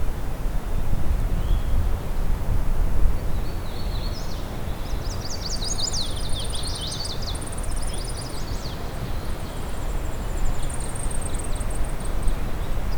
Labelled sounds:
Blackpoll Warbler (Setophaga striata)
- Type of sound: song
- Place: Caryville, Campbell County, Tennessee, United States
- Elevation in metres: 950
- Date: 2019-04-24 08:30
- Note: Need ID help with very-high-frequency (8-12 KHz) twitters at 0:5.4, 0:7.3, and 0:10.5. Thanks. Blackpoll. Cf. XC376419